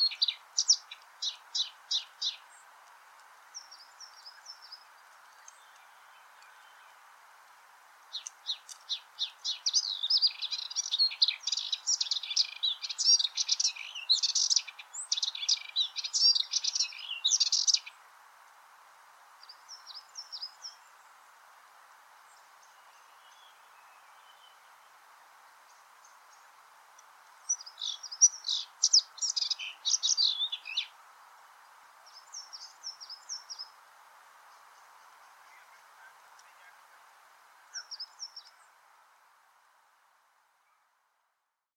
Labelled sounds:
Melodious Warbler (Hippolais polyglotta)
- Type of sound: song